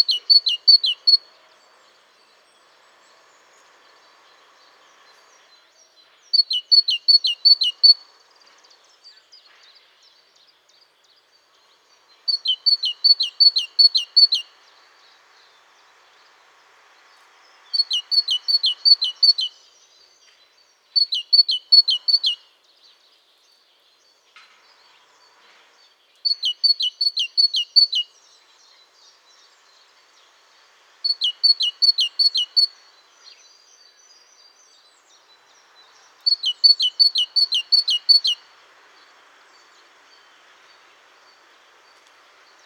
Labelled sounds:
Great Tit (Parus major)
- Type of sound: song